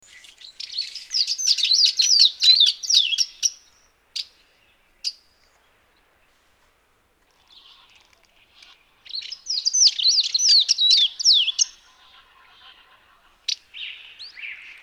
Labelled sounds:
Red-faced Crombec (Sylvietta whytii)
- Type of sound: song
- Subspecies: loringi
- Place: Simbo Resort, Lake Langano, Ethiopia
- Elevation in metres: 1600
- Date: 2014-12-28 17:30
- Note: song from the same bird as in XC277070, in response to playback